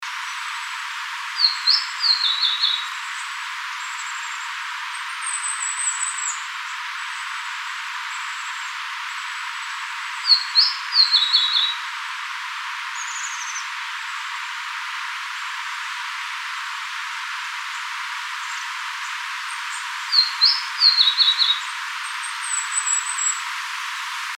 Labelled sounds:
White-spectacled Warbler (Phylloscopus intermedius)
- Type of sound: song
- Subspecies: intermedius
- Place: Emei Feng summit, China
- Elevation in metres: 1500
- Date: 2019-05-19 17:45